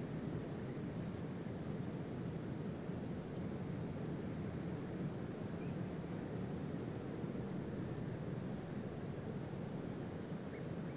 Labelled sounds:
Redwing (Turdus iliacus)
- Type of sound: nocturnal flight call